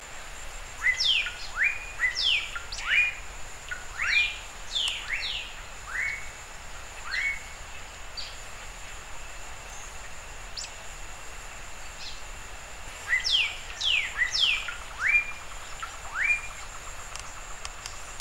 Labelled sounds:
Melodious Blackbird (Dives dives)
- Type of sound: song
- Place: Campamento Río Lacandon, Chiapas, Mexico
- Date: 2003-04-08 17:45
- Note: ID certainty 100%. (Archiv. tape 162 side B track 23 seq. A)